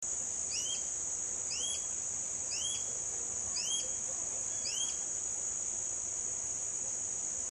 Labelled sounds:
Rufous-thighed Hawk (Accipiter erythronemius)
- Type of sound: call
- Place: Minas, Uruguay
- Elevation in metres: 00
- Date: 2008-02-24 19:10